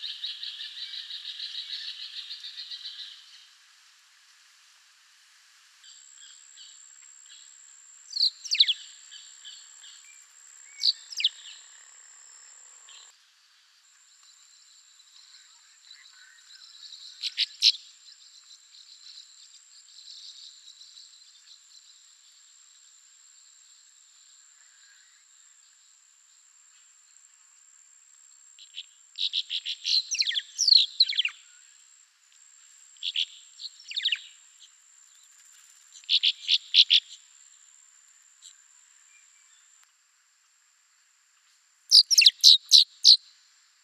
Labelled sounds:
Brown-chested Martin (Progne tapera)